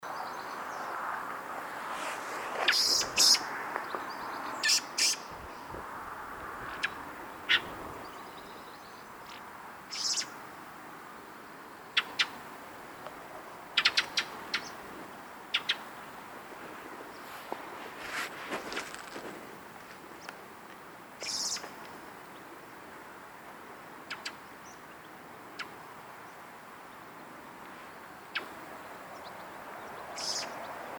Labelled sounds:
Ring Ouzel (Turdus torquatus)
- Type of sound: call
- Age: adult
- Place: Isle of Skye Quarry, Holmfirth, West Yorkshire, England, United Kingdom
- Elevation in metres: 440
- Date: 2018-06-19 08:00